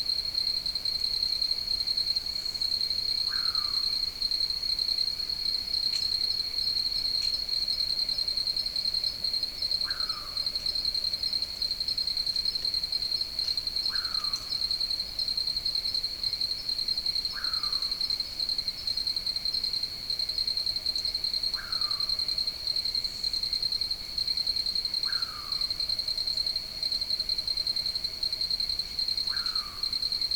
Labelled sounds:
Ocellated Poorwill (Nyctiphrynus ocellatus)
- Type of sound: song